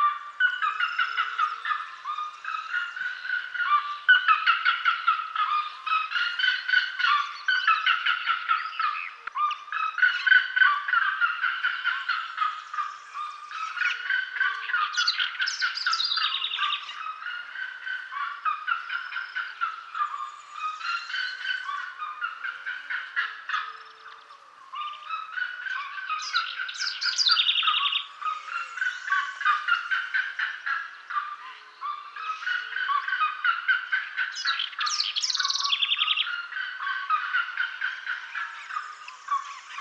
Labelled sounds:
Black-legged Seriema (Chunga burmeisteri)
- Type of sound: song